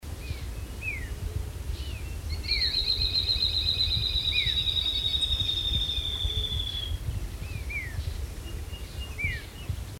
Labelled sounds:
Sierra Nevada Antpitta (Grallaria spatiator)
- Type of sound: song
- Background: Myiotheretes pernix (song), Patagioenas fasciata (song)
- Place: Magdalena: San Lorenzo ridge, Sierra Nevada de Santa Marta, Colombia
- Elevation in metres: 2580
- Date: 2007-02-04 06:05
- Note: Humid forest. Krabbe (2008) cut 3. Tape reference: B 197